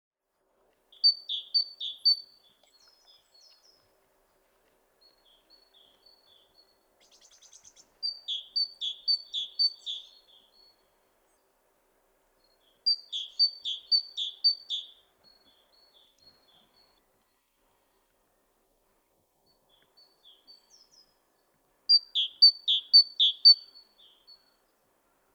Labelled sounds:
Great Tit (Parus major)
- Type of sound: song
- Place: Sandvika, Stange, Norway
- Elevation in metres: 120
- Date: 2018-03-07 12:23